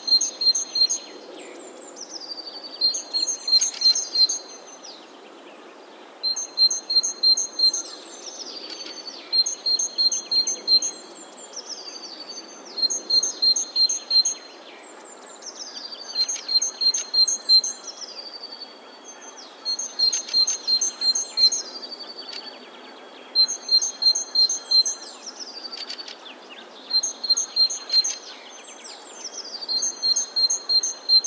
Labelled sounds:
Great Tit (Parus major)
- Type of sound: song